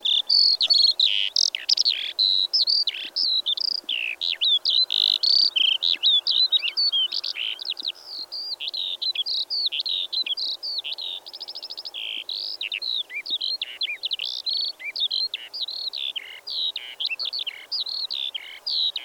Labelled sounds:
Eurasian Skylark (Alauda arvensis)
- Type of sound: song
- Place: Trévillach, Pyrénées-Orientales, Occitanie, France
- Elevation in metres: 600
- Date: 2019-04-01 09:00